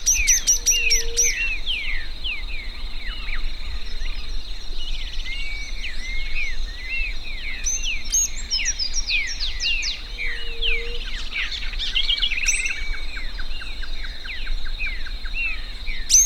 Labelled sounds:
House Wren (Troglodytes aedon)
- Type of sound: song